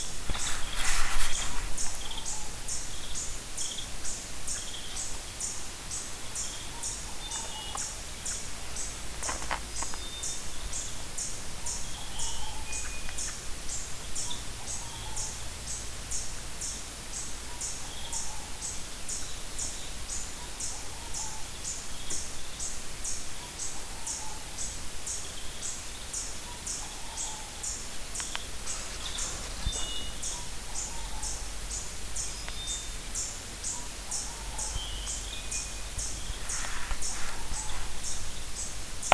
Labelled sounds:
Lesser Violetear (Colibri cyanotus)
- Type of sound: call
- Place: Provedencia Road, Costa Rica
- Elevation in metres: 3000
- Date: 2018-03-05 14:30